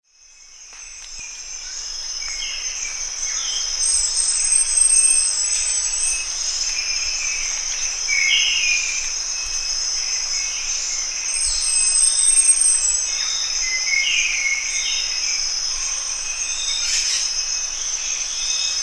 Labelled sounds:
Sierra Madre Ground Warbler (Robsonius thompsoni)
- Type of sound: song
- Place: Hamut, Baliuag, Sierra Madre Mountains, Luzon, Philippines
- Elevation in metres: 1200